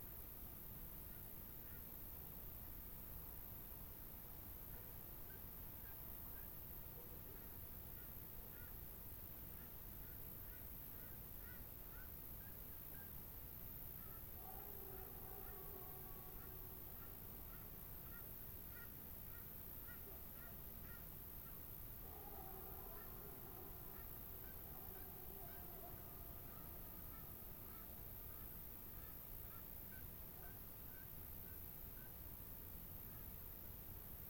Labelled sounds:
Common Scoter (Melanitta nigra)
- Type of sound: nocturnal flight call
- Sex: female
- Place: A Mariña Central (near O Sisto), Lugo, Galicia, Spain
- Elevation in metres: 100
- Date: 2021-08-10 04:30